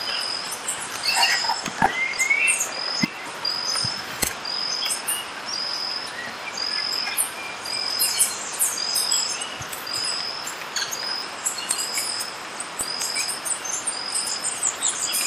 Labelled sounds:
Red-necked Tanager (Tangara cyanocephala)
- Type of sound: song